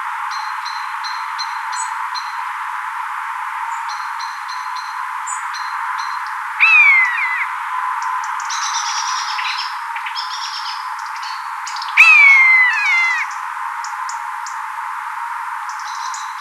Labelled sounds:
Common Buzzard (Buteo buteo)
- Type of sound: call